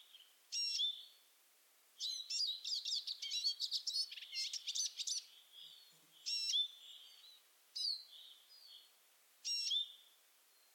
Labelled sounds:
Eurasian Siskin (Spinus spinus)
- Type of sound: song